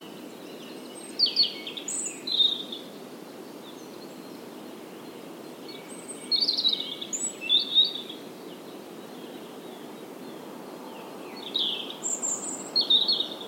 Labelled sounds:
European Robin (Erithacus rubecula)
- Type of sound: song
- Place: Siebentischwald, Augsburg, Bavarian Swabia, Bavaria, Germany
- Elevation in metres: 500
- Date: 2014-05-26 05:00